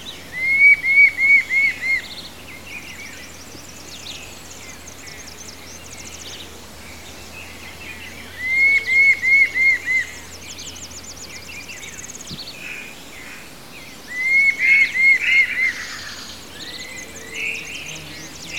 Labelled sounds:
Red-billed Scythebill (Campylorhamphus trochilirostris)
- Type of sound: song